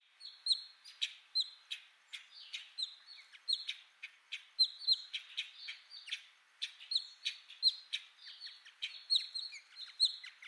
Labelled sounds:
Village Weaver (Ploceus cucullatus)
- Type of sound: call
- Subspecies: cucullatus
- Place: Bamako rive droite, Mali
- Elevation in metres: 320
- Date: 2015-04-11 07:00
- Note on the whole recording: Two males and a female calling while feeding in a suburban garden